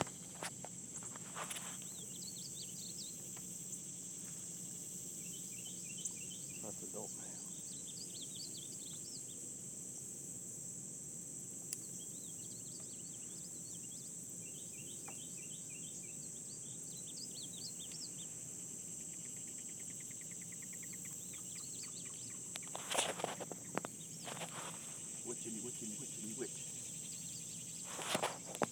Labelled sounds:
Painted Bunting (Passerina ciris)
- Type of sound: song
- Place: Chickasaw, Mobile County, Alabama, United States
- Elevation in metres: 0
- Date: 2015-06-29 08:30
- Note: Bird detected on a shell midden on west shore of Grand Bay in the Lower Mobile-Tensaw River Delta. Habitat was diverse due to increased elevation from the shell midden, dominated by larger trees not typical for the general area. Two individuals countersinging. Recorded using iPhone 5s internal microphone and RODE REC app